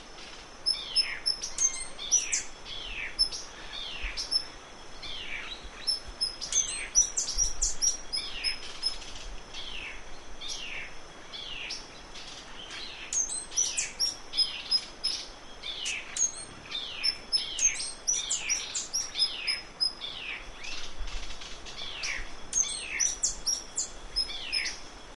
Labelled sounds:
Golden-tailed Sapphire (Chrysuronia oenone)
- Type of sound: song